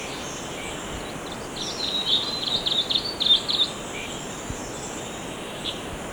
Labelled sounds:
Japanese Leaf Warbler (Phylloscopus xanthodryas)
- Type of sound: call, song
- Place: Bach Ma National Park, Vietnam
- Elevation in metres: 1000
- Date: 2000-04-27